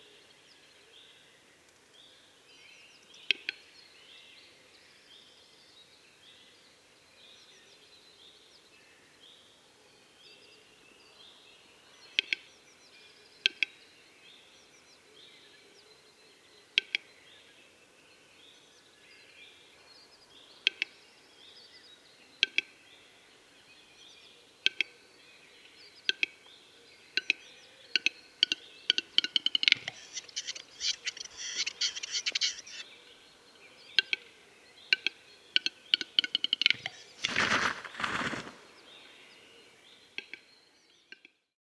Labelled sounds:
Western Capercaillie (Tetrao urogallus)
- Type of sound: song